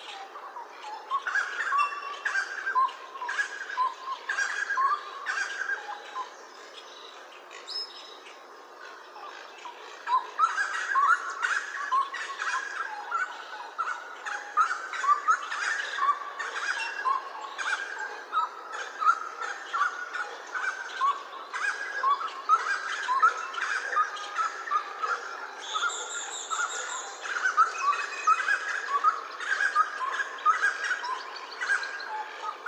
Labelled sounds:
Grey-cowled Wood Rail (Aramides cajaneus)
- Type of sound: song